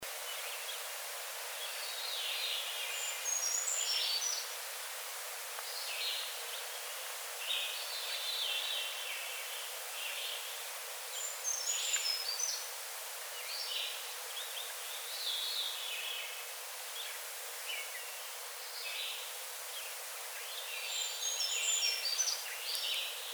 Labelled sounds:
Brown Creeper (Certhia americana)
- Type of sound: song
- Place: Pequonnock watershead, Passic Co., NJ, United States
- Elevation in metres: 300
- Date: 1995-06-09
- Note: Distant song from bird in oak-dominated forest with scattered pines and/or hemlock